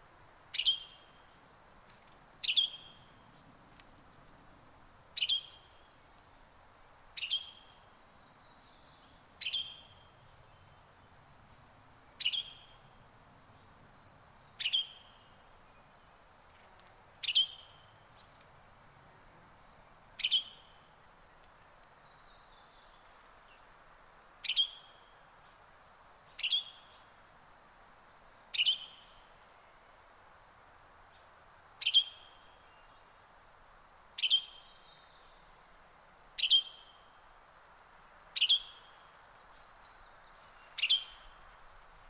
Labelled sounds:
Western Tanager (Piranga ludoviciana)
- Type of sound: call